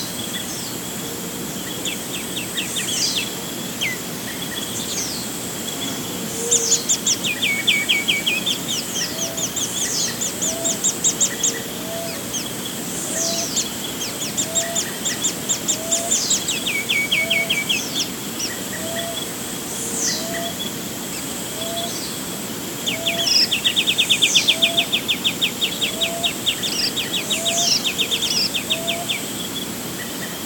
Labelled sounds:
White-winged Becard (Pachyramphus polychopterus)